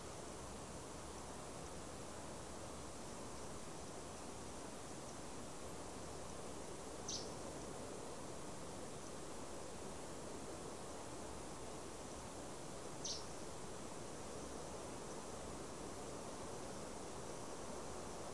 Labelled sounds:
Cetti's Warbler (Cettia cetti)
- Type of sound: song